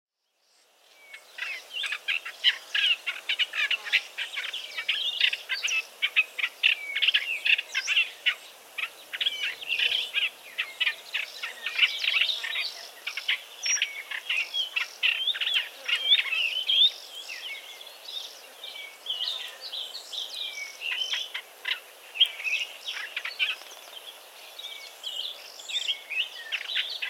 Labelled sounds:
Olive-tree Warbler (Hippolais olivetorum)
- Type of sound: song
- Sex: male
- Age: adult
- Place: Near Platkop, Masilonyana (near Brandfort), Lejweleputswa District Municipality, Free State, South Africa
- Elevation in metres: 1400
- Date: 2008-12-23 09:30
- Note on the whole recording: A male (same individual as XC819380) singing from thornveld thicket vegetation at the base of a small hill. Some wind blowing. Recording modified slightly, using high pass filtering and normalization